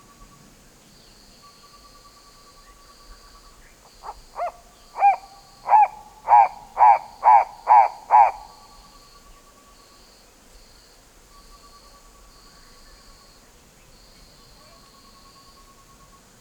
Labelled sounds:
Fischer's Turaco (Tauraco fischeri)
- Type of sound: song